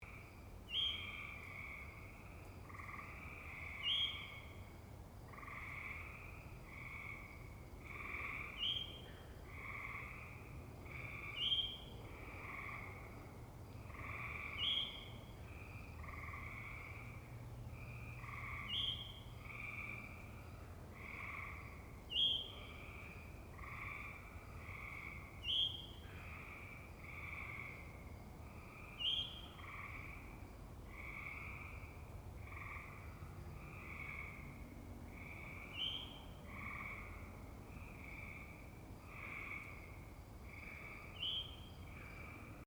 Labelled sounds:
Veery (Catharus fuscescens)
- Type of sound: alarm call, call
- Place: New York (near Millbrook), Dutchess County, New York, United States
- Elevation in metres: 140
- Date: 2013-06-21 21:00